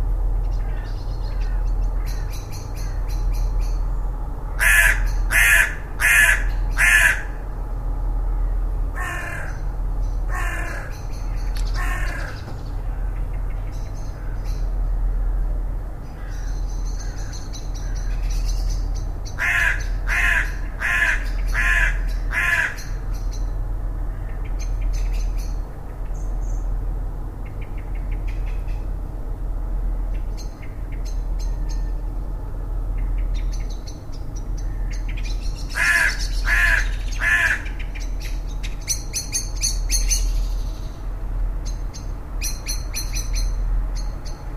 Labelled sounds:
Carrion Crow (Corvus corone)
- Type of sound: call